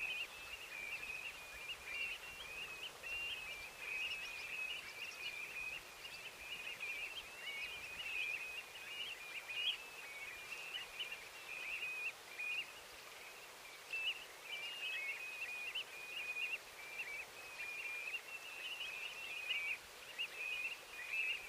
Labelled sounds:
Common Ringed Plover (Charadrius hiaticula)